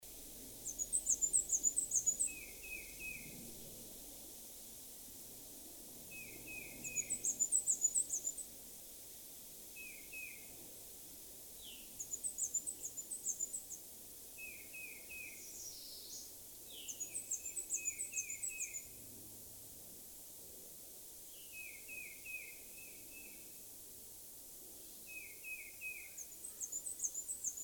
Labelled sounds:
Black-and-white Warbler (Mniotilta varia)
- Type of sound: song
- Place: Jockey Hollow, Harding Township (near Morristown), Morris County, New Jersey, United States
- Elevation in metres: 170
- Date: 2000-05-16 09:55